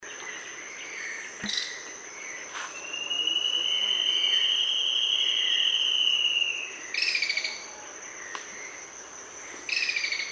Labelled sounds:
Spot-backed Antshrike (Hypoedaleus guttatus)
- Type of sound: song
- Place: Reserva Ecológica de Guapiaçu, RJ, Brazil
- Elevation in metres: 120
- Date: 2006-11-02 06:38
- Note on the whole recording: secondary humid forest